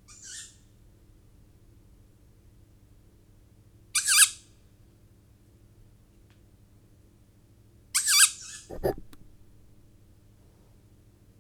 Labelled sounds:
Tawny Owl (Strix aluco)
- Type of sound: begging call